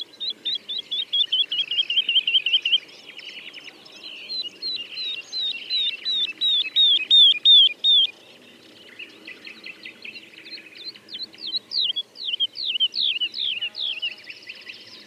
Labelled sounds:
Woodlark (Lullula arborea)
- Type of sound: song